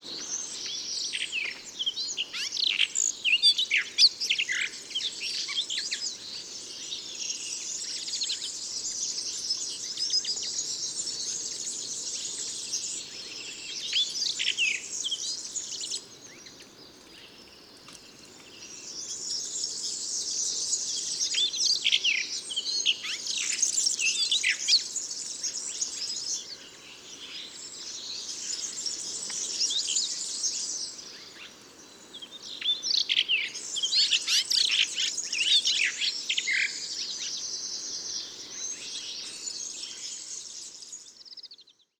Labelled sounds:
Blue Rock Thrush (Monticola solitarius)
- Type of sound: song
- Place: PN de Monfrague, Extremadura, Spain
- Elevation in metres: 280
- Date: 2013-04-03 08:33